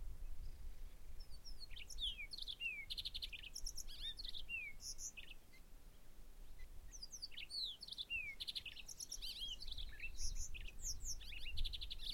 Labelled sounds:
White-throated Canary (Crithagra albogularis)
- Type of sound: song
- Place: Augrabies Falls National Park, Northern Cape, South Africa
- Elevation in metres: 550
- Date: 2014-08-23 07:00